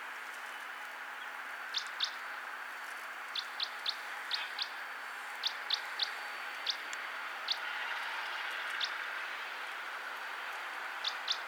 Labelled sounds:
Red Crossbill (Loxia curvirostra)
- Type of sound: call